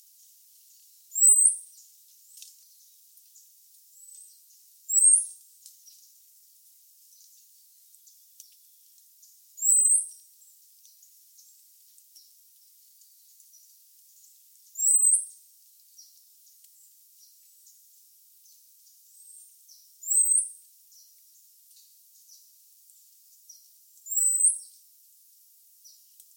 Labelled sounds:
Golden-breasted Fruiteater (Pipreola aureopectus)
- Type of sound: call
- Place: Cebolletas, Sierra Nevada de Santa Marta, Ciénaga, Magdalena, Colombia
- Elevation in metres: 1800
- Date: 2016-12-16 09:00